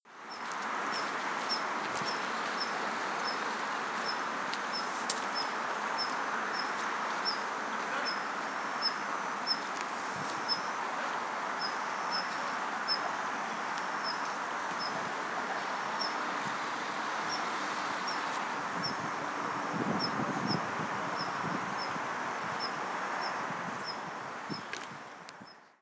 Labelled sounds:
Daurian Redstart (Phoenicurus auroreus)
- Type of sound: call
- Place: Busan, Busan, South Korea
- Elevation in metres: 0
- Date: 2018-10-13 13:30